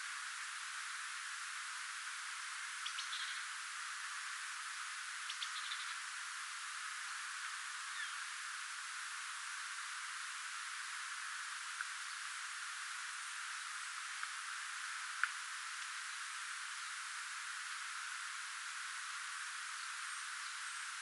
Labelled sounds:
Great Tit (Parus major)
- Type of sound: call